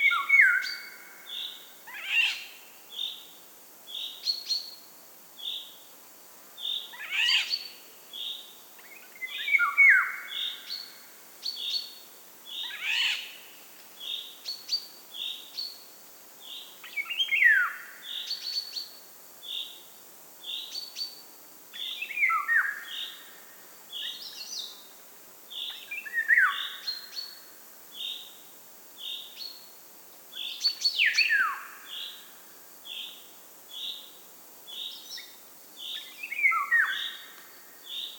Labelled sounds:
Eurasian Golden Oriole (Oriolus oriolus)